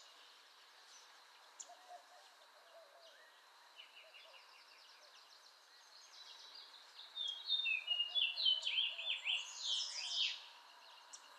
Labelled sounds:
House Finch (Haemorhous mexicanus)
- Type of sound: song